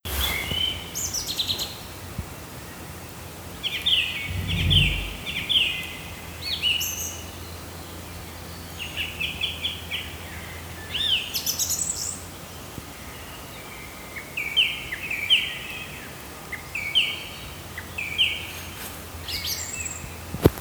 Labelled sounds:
Song Thrush (Turdus philomelos)
- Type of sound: song
- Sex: male
- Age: adult
- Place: Fagersta Municipality, Västmanlands län, Sweden
- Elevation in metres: 220
- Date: 2020-06-13 12:00